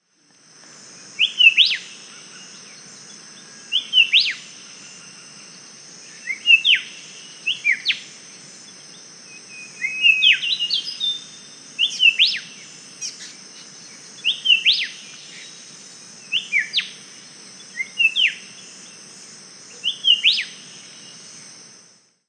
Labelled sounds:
Fiji Whistler (Pachycephala vitiensis)
- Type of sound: song
- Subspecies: optata
- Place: Pipeline track, Colo y Suva, Viti Levu, Fiji
- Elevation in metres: 200
- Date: 2017-04-02 07:00